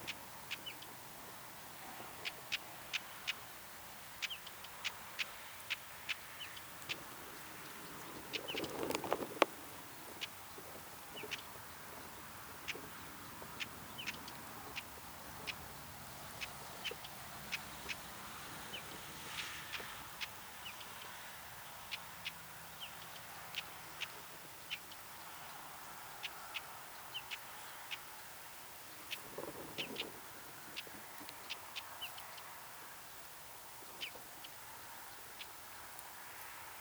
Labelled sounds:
Booted Warbler (Iduna caligata)